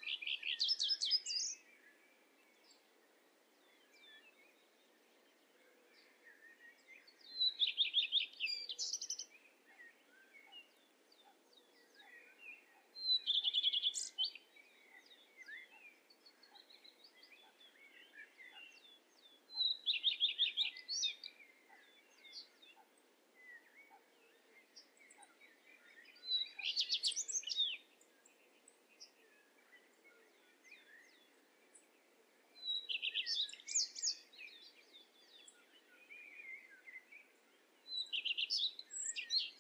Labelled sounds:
Common Redstart (Phoenicurus phoenicurus)
- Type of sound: song